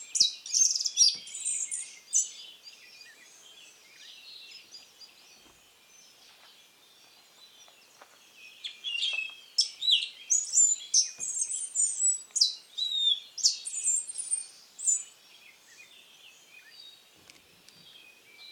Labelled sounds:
Andean Slaty Thrush (Turdus nigriceps)
- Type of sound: call